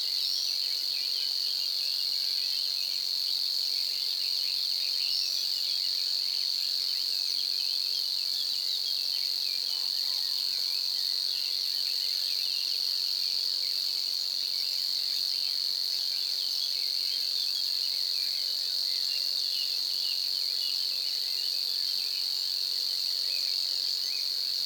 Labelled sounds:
Savi's Warbler (Locustella luscinioides)